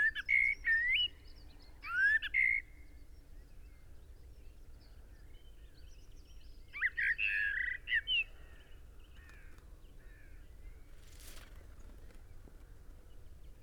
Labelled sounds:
Common Blackbird (Turdus merula)
- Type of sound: song